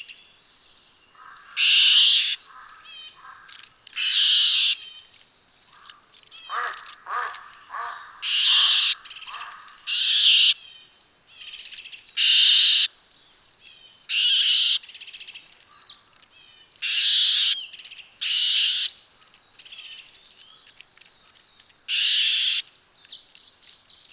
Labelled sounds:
Kashmir Nuthatch (Sitta cashmirensis)
- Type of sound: call